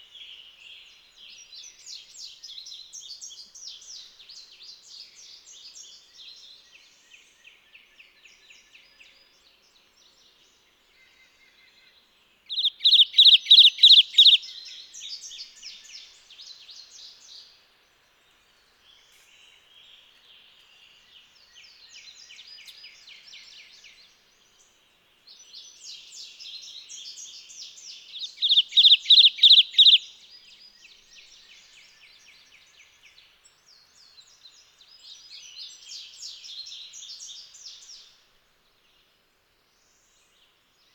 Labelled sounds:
Kentucky Warbler (Geothlypis formosa)
- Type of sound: song